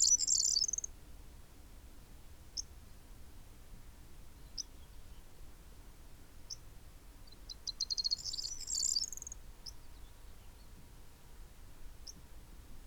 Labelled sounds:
Corn Bunting (Emberiza calandra)